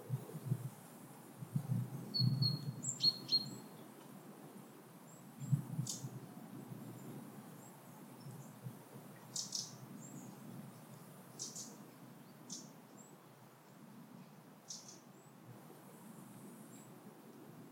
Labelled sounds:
Great Tit (Parus major)
- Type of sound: call